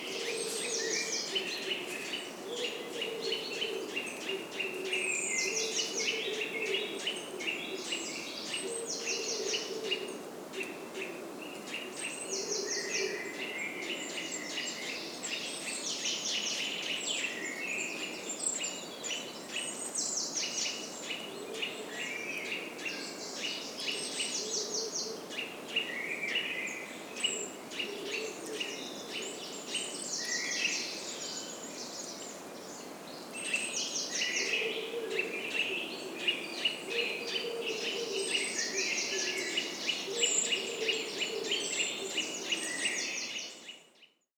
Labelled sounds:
Common Wood Pigeon (Columba palumbus)
- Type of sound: song